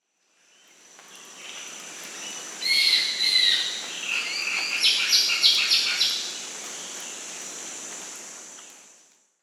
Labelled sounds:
Bridled Honeyeater (Bolemoreus frenatus)
- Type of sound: call, song
- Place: Marrdja Boardwalk, Daintree National Park, Queensland, Australia
- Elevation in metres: 20
- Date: 2017-01-16 17:00